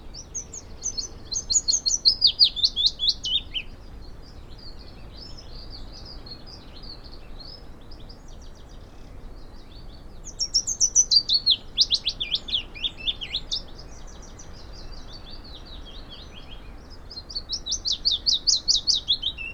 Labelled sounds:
Willow Warbler (Phylloscopus trochilus)
- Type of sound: song